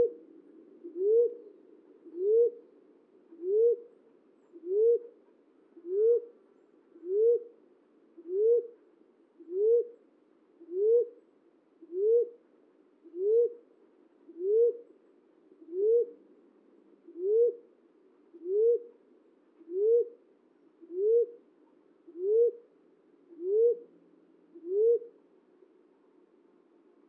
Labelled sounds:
Maroon-chested Ground Dove (Paraclaravis mondetoura)
- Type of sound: song